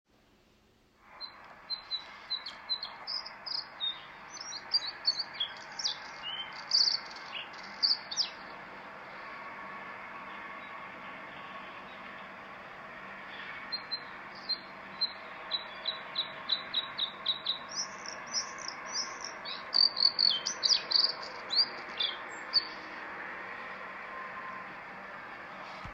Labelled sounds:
Bluethroat (Luscinia svecica)
- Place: Uddevalla Municipality, Västra Götalands län, Sweden
- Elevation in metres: 20
- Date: 2023-04-17 20:59